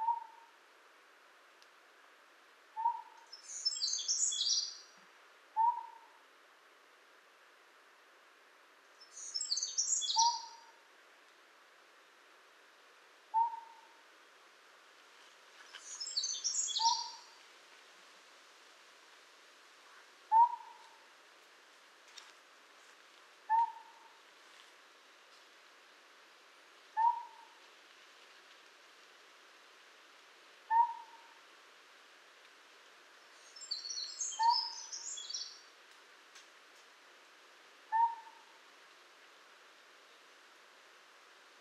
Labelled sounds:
Rufous-browed Wren (Troglodytes rufociliatus)
- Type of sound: song